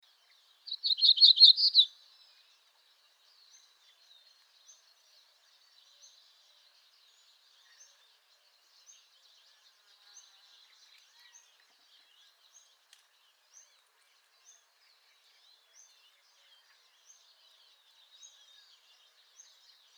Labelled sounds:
Black-throated Grey Warbler (Setophaga nigrescens)
- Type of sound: song
- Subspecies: halseii
- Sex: male
- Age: adult
- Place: Portal, Arizona, United States
- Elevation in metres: 1400
- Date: 2022-05-27 07:37
- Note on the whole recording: adult male singing occasionally, sometimes softly, while foraging a meter up in a mesquite, dropping to the ground a couple of times